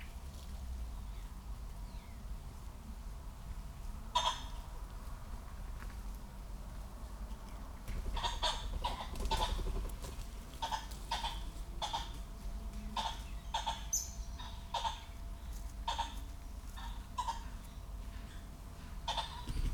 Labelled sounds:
Common Pheasant (Phasianus colchicus)